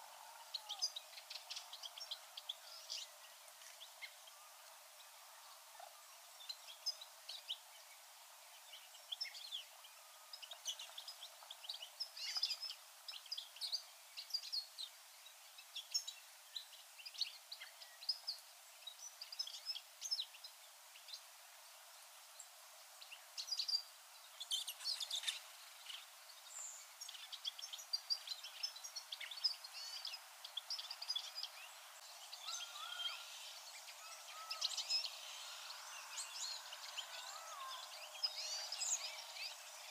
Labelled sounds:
Redwing (Turdus iliacus)